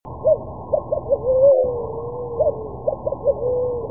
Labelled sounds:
Red-billed Pigeon (Patagioenas flavirostris)
- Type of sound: song
- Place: Chan Chich Lodge, Belize
- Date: 2005-03-26